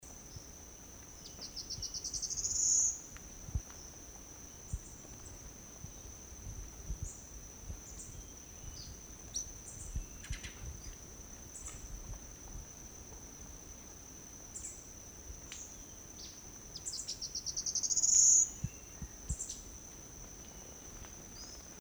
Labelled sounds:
Choco Warbler (Myiothlypis chlorophrys)
- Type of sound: song
- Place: 2.7km E Alto Tambo, Esmeraldas, Ecuador
- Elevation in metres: 890
- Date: 1997-07-28 08:30
- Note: Natural song from at least one bird possibly attending an army ant swarm